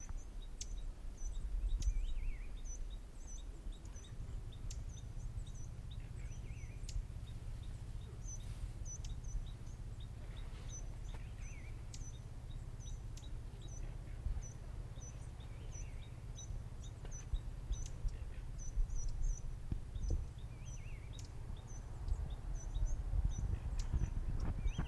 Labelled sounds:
Collared Bush Robin (Tarsiger johnstoniae)
- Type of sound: call
- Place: Hehuanshan North Peak Trail, Hualien County, Taiwan
- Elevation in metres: 2900
- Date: 2022-08-29 16:57